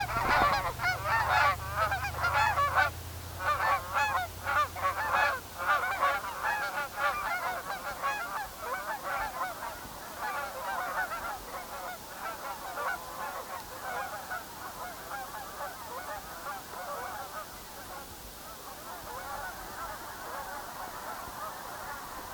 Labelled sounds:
Snow Goose (Anser caerulescens)
- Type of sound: call
- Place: Cut Bank, Glacier County, Montana, United States
- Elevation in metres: 1100
- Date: 2017-11-04 19:24